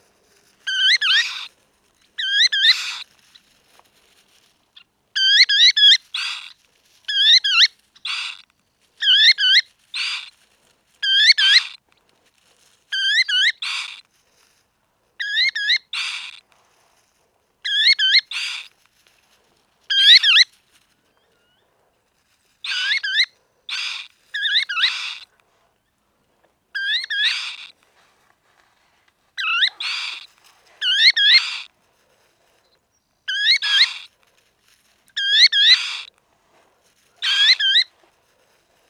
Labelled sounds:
Stilt Sandpiper (Calidris himantopus)
- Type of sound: call